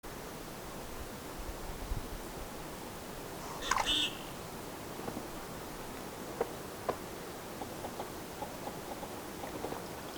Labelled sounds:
Common Goldeneye (Bucephala clangula)
- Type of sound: song
- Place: Momskiy Natsional'nyy Ulus, Sakha Republic, Russian Federation
- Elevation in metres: 500
- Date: 2021-06-13 04:00